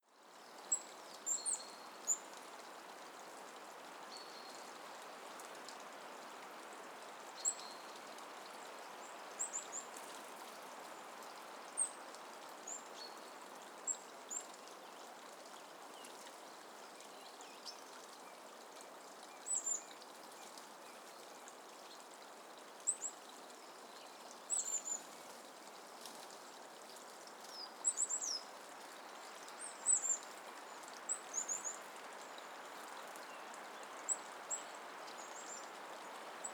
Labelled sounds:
Coal Tit (Periparus ater)
- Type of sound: call
- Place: Sainte-Colombe-sur-Guette, Aude, Occitanie, France
- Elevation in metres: 1200
- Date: 2021-02-28 10:50